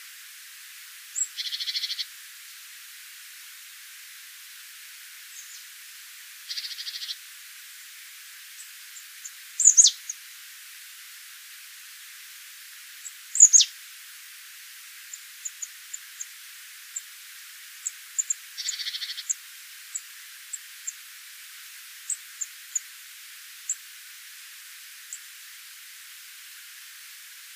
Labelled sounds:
Marsh Tit (Poecile palustris)